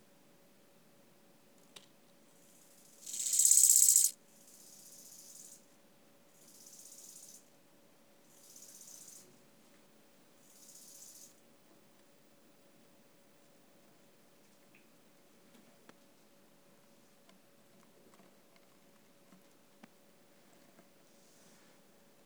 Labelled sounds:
Eisentraut's Bow-winged Grasshopper (Chorthippus eisentrauti)
- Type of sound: calling song